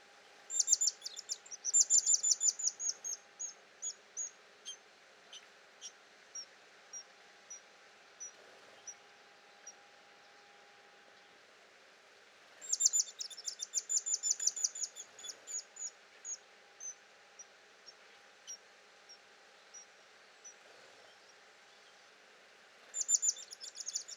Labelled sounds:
White-throated Dipper (Cinclus cinclus)
- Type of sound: begging call